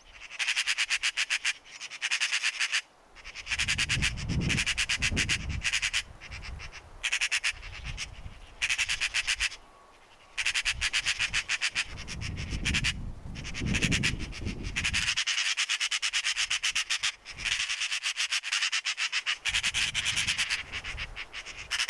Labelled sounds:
Eurasian Magpie (Pica pica)
- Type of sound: call